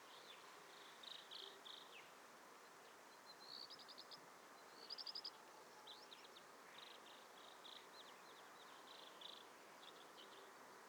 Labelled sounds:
Alpine Accentor (Prunella collaris)
- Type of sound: trill
- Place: Le Reposoir, Haute-Savoie, Auvergne-Rhône-Alpes, France
- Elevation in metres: 1800
- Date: 2020-06-12 06:30